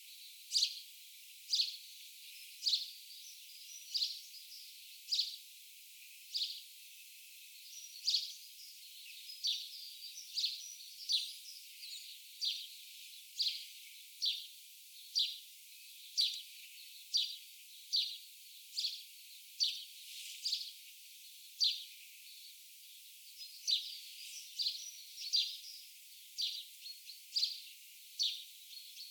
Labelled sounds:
House Sparrow (Passer domesticus)
- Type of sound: call
- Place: Arrondissement de Rennes (near Rennes), Ille-et-Vilaine, Bretagne, France
- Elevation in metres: 60
- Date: 2023-02-13 08:30